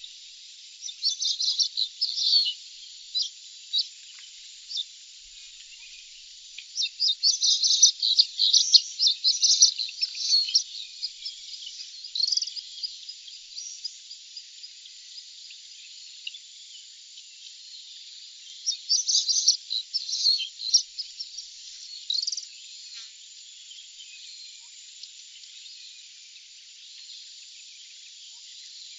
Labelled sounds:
Asian Golden Weaver (Ploceus hypoxanthus)
- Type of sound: song